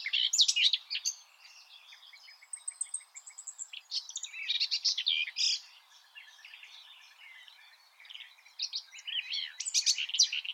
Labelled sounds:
Common Whitethroat (Curruca communis)
- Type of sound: song